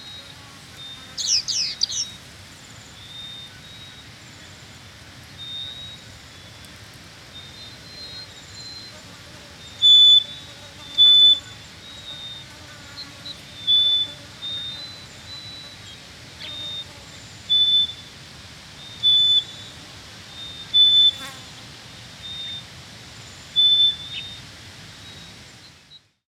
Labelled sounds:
Black Honeyeater (Sugomel niger)